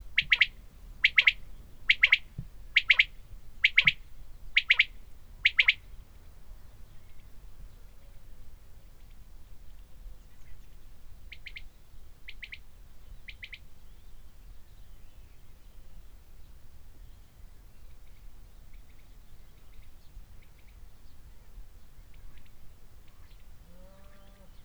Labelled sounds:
Common Quail (Coturnix coturnix)
- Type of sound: song
- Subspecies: conturbans
- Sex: male
- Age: adult
- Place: Canada da Boa Vista, Angra do Heroísmo, Azores, Portugal
- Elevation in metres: 170
- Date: 2023-07-24 20:20